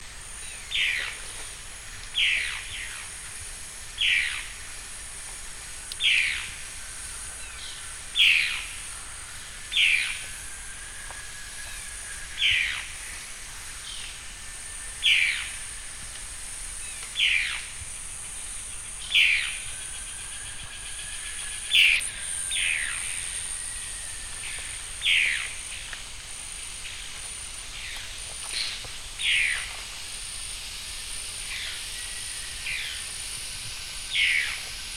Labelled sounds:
White-plumed Antbird (Pithys albifrons)
- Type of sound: call
- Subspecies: peruvianus
- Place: Gareno Lodge, Napo, Ecuador
- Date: 2006-02-18 13:00
- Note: ID certainty 90%. (Archiv. tape 193 side A track 41 seq. B)